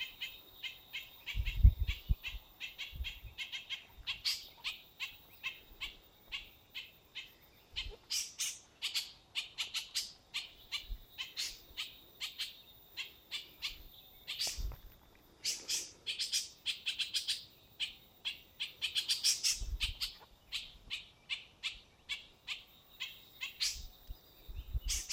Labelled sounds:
Puff-throated Bulbul (Alophoixus pallidus)